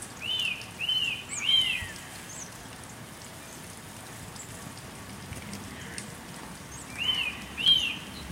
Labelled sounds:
Eurasian Nuthatch (Sitta europaea)
- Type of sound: call
- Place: Valjevo, Serbia
- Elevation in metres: 200
- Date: 2020-03-26 14:40
- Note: Habitat: suburban. Recording normalized